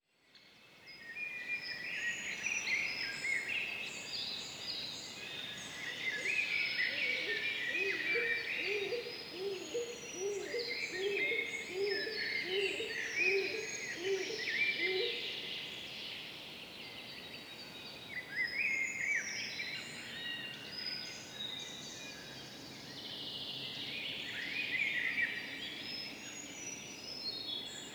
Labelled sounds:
Stock Dove (Columba oenas)
- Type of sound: song
- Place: Tychy, Tychy, Silesian Voivodeship, Poland
- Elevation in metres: 280
- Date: 2023-05-28 07:00
- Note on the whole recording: Beech wood